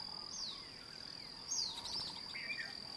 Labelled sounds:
Zebra Dove (Geopelia striata)
- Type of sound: call
- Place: Kuliou'ou trail, Oahu, Hawaii, United States
- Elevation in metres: 200
- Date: 2014-12-07 08:00